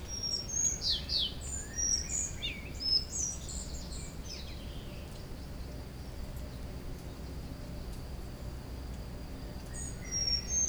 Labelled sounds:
Collared Flycatcher (Ficedula albicollis)